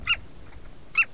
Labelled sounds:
Long-tailed Jaeger (Stercorarius longicaudus)
- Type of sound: Call
- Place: Devdisfjellet, Norway
- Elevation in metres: 25
- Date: 2011-06-20 12:00